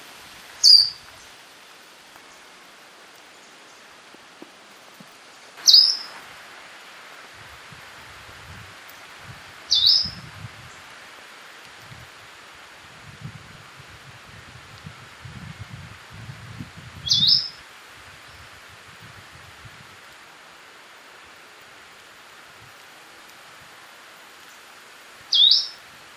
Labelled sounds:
Forest Elaenia (Myiopagis gaimardii)
- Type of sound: call
- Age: adult
- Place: Goiânia, Goiás, Fazenda Lageado, Brazil
- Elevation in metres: 900
- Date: 2022-07-01 7:19